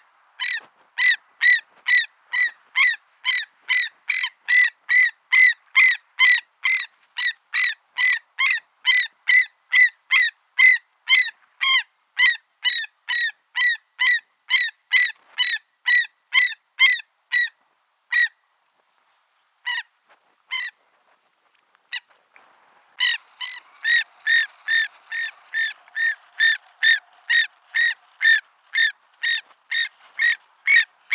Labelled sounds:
Andean Gull (Chroicocephalus serranus)
- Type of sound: song